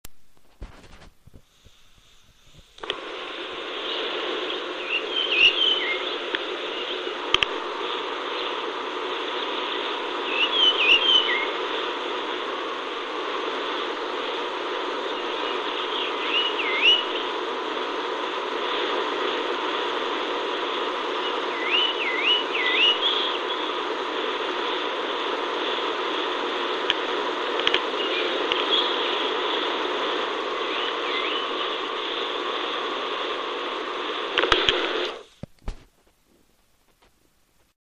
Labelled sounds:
Karoo Thrush (Turdus smithi)
- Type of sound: song
- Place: Letskraal, Graaff Reinet, South Africa
- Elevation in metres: 900
- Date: 2011-03-06
- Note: species split from olivaceus many years ago- now Turdus smithi - Karoo Thrush